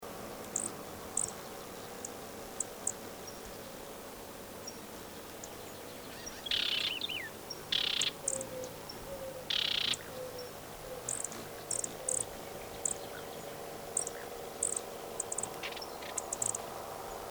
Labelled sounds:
Chilean Woodstar (Eulidia yarrellii)
- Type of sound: call
- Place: Camarones, Arica, Región de Tarapacá, Chile
- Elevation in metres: 110
- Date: 2015-09-28 10:30